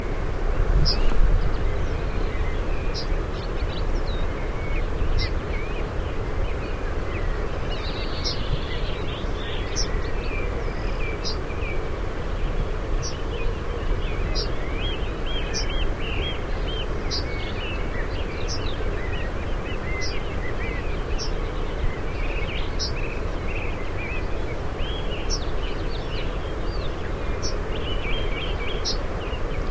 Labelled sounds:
Yellowhammer (Emberiza citrinella)
- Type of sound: call
- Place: Pyrénées National Park (near Arbéost), Hautes-Pyrénées, Midi-Pyrénées, France
- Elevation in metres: 1400
- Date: 2019-03-28 08:00